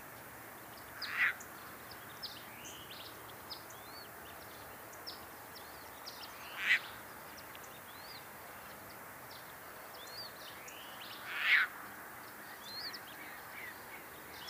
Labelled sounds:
Caspian Tern (Hydroprogne caspia)
- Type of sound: flight call